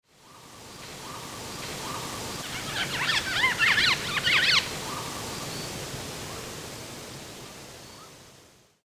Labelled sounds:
Indochinese Cuckooshrike (Lalage polioptera)
- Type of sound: song
- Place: Mount Lang Bian, Vietnam
- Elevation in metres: 2000